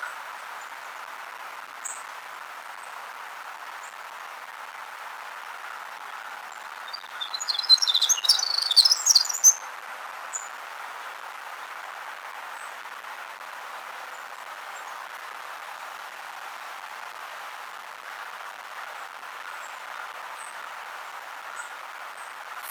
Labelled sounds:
Winter Wren (Troglodytes hiemalis)